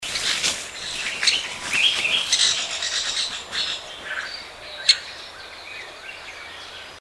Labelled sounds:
Fulvous-breasted Woodpecker (Dendrocopos macei)
- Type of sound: call
- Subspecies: macei
- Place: Nameri National Park, Assam, India
- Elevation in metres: 190
- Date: 2012-11-27 10:30
- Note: Both single note and rattle here with some leaf noise as we were in semi-open forest with some understory